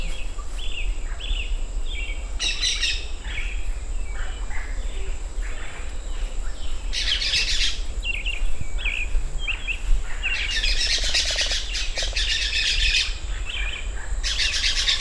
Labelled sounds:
Cobalt-winged Parakeet (Brotogeris cyanoptera)
- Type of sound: call
- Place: Amazonia Lodge, Alto Madre de Dios, Peru
- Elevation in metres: 480
- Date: 2012-10-23 09:56